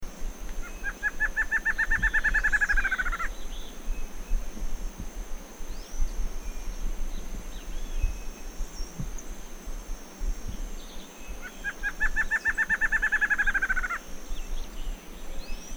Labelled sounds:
Chestnut-backed Antshrike (Thamnophilus palliatus)
- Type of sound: song
- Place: Sapucaieira- Eunápolis, Bahia, Brazil
- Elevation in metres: 160
- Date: 2012-10-18 08:30
- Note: FNJV 30039 - Casa da Floresta